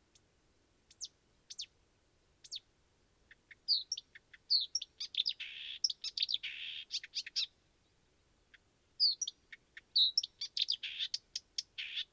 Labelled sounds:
Marsh Warbler (Acrocephalus palustris)
- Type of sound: song